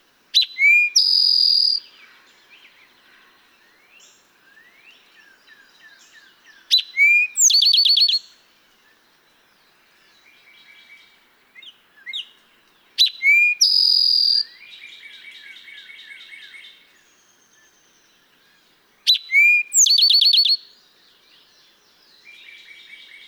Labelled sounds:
Eastern Towhee (Pipilo erythrophthalmus)
- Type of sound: dawn song